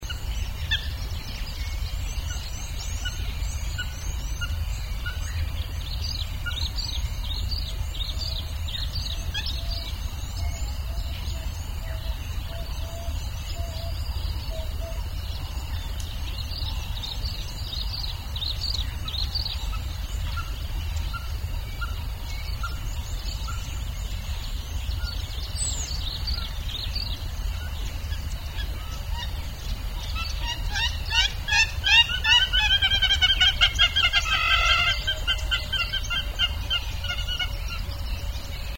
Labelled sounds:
Hamerkop (Scopus umbretta)
- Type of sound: call
- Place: Klaserie Game Reserve, South Africa
- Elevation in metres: 500
- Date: 2009-11-11 05:15